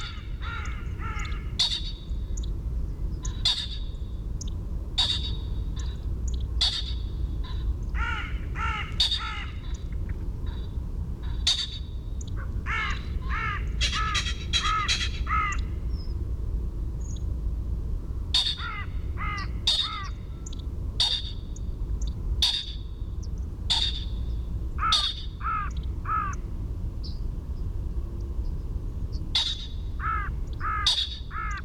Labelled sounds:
Common Pheasant (Phasianus colchicus)
- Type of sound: call